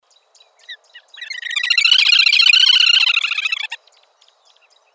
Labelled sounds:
Little Grebe (Tachybaptus ruficollis)
- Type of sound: duet, song
- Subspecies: capensis
- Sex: male
- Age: adult
- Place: Madibeng (near Kgomo-Kgomo), Bojanala, North West, South Africa
- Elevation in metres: 1100
- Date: 2006-03-05 06:30